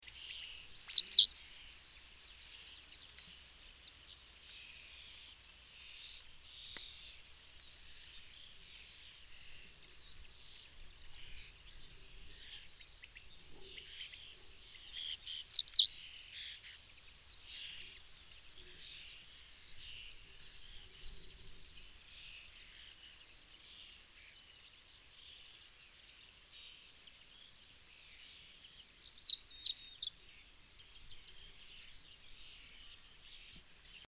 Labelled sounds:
Western Yellow Wagtail (Motacilla flava)
- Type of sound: song
- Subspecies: iberiae
- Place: Sielce, Poland
- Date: 2012-05-29 11:50
- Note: Bird looks like M.f. iberia - draw attention by three syllabic song - unusual in Poland - here last part singing in the flight